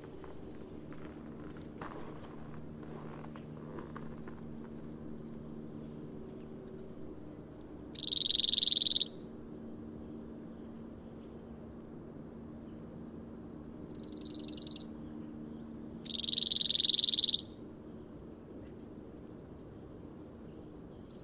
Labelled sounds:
Cirl Bunting (Emberiza cirlus)